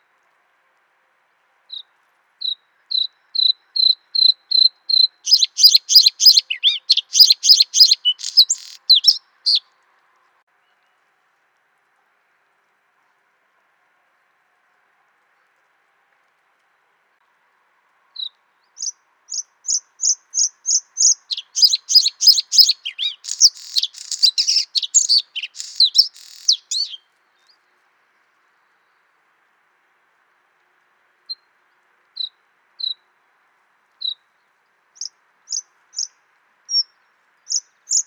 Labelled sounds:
Bluethroat (Luscinia svecica)
- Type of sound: song